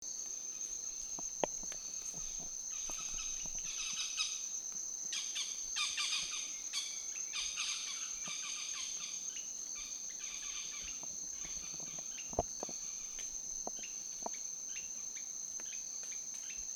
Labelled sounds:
Ochre-marked Parakeet (Pyrrhura cruentata)
- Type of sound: flight call
- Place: Porto Seguro, Bahia, Brazil
- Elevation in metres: 80
- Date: 2013-10-20 07:00
- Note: FCF01078 - Fonoteca Casa da Floresta